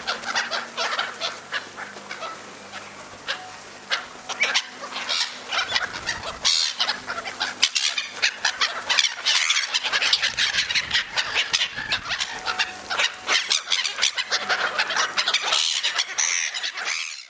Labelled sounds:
Black-headed Gull (Chroicocephalus ridibundus)
- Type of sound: call